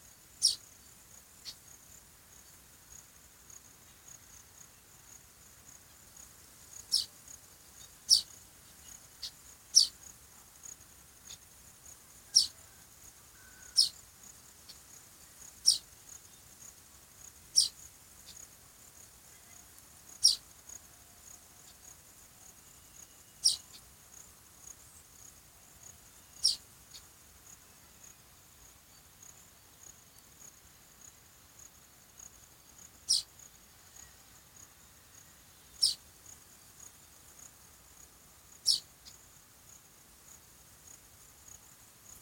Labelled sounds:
Streaked Weaver (Ploceus manyar)